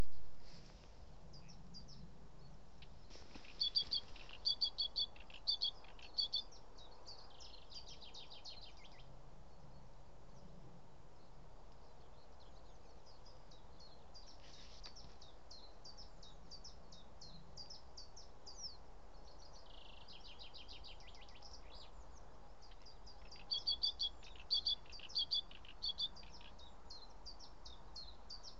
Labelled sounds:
Bluethroat (Luscinia svecica)
- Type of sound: imitation, song
- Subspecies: cyanecula
- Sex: male
- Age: adult
- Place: Peine (near Wendeburg), Niedersachsen, Germany
- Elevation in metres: 60
- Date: 2016-05-04 10:15
- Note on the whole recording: The bird appears to be mimicking a great reed warbler, although the rhythm is all wrong. I saw the bluethroat sing this imitation. The next day, I did not find it, but I heard a great reed warbler in exactly the same spot, at least, I think that it really was a great reed warbler that time, because it got the rhythm right. The imitations can be heard at 0:03 and at 0:23. At 0:52, the beginning of normal bluethroat song can be heard. I did not know that bluethroats did this kind of thing and had no idea what kind of bird I was hearing until I saw it singing